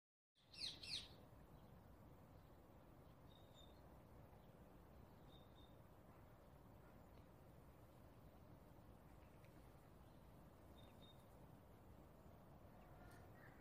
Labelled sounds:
Rose-ringed Parakeet (Psittacula krameri)
- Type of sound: call
- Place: Region Hannover (near Hannover), Niedersachsen, Germany
- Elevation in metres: 50
- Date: 2021-01-15 09:40